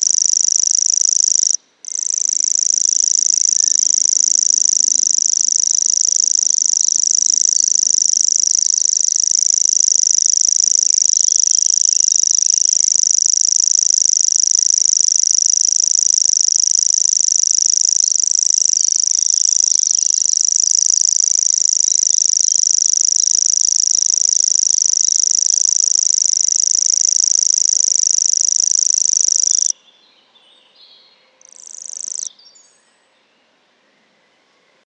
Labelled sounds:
Common Grasshopper Warbler (Locustella naevia)
- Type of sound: song